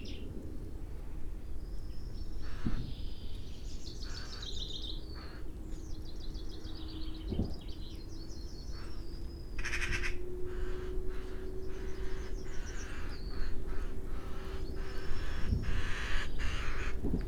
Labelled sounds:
Eurasian Magpie (Pica pica)